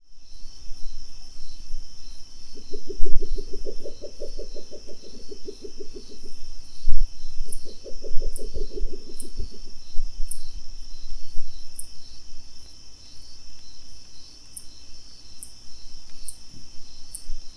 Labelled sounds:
Spectacled Owl (Pulsatrix perspicillata)
- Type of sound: Duet
- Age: adult
- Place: Tendal Reserva del Mbaracayu, Villa Ygatimí, Canindeyú, Paraguay
- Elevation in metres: 180
- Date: 2023-12-03 00:13